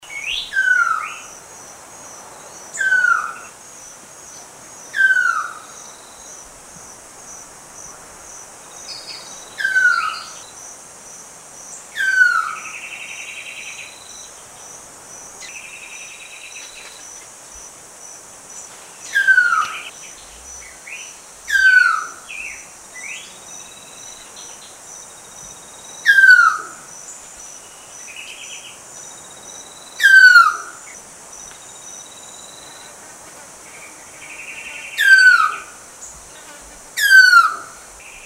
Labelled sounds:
Red-breasted Coua (Coua serriana)
- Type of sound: song
- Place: Chez Arol, Masoala NP, Madagascar
- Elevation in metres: 200
- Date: 2013-12-07 11:30